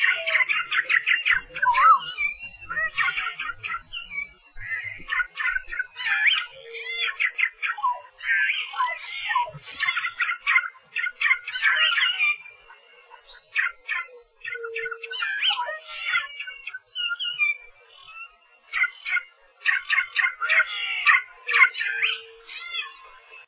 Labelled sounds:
Solitary Cacique (Cacicus solitarius)
- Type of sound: call